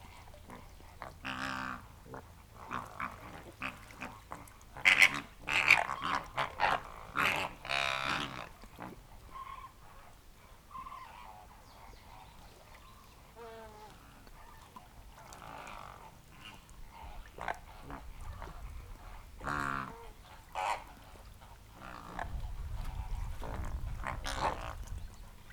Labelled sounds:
Greater Flamingo (Phoenicopterus roseus)
- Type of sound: call